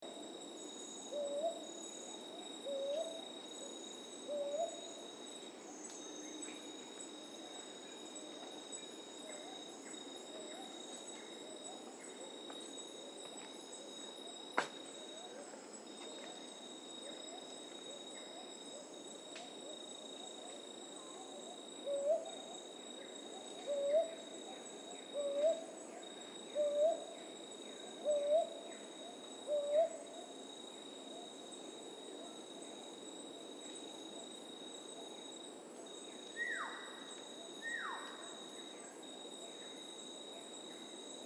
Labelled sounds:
Brown Hawk-Owl (Ninox scutulata)
- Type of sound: call
- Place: Central Catchment Nature Reserve, Singapore
- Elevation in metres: 60
- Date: 2016-10-17 06:33
- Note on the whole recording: one bird in foreground, one some distance away. first bird moves away a bit towards the end of the recording